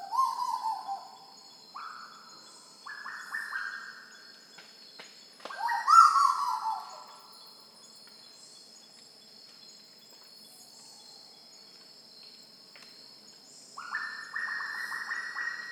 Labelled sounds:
Black-billed Koel (Eudynamys melanorhynchus)
- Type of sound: call